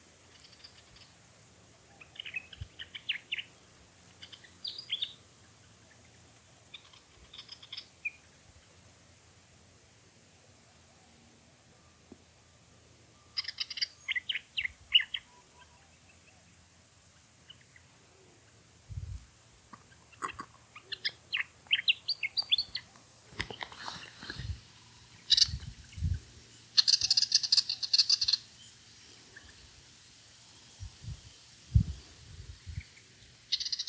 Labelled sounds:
Willie Wagtail (Rhipidura leucophrys)
- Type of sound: song
- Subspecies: picata
- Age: adult
- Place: Leanyer, City of Darwin, Northern Territory, Australia
- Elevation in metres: 10
- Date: 2022-05-01 09:01